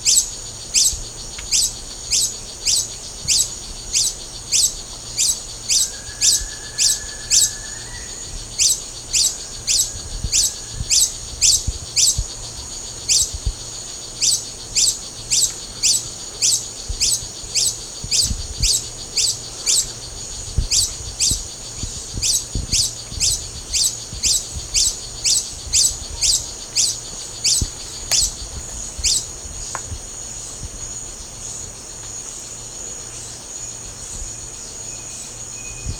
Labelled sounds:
Long-billed Hermit (Phaethornis longirostris)
- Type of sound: song